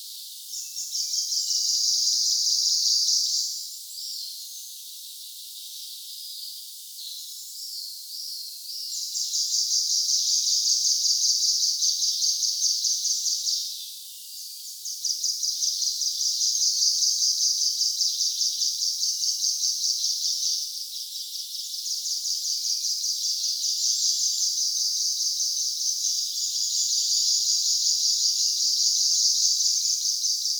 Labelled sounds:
Chapin's Apalis (Apalis chapini)
- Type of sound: song
- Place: Nyamigado camp (and day trips from here), Mafwemiro forest, Mpwapwa, Dodoma Region, Tanzania
- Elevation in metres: 1996
- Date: 2019-06-16 06:36